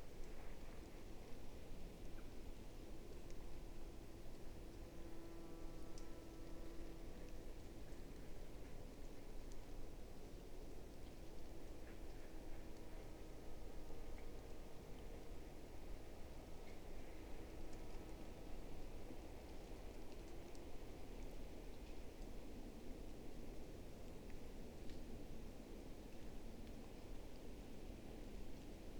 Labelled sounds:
European Nightjar (Caprimulgus europaeus)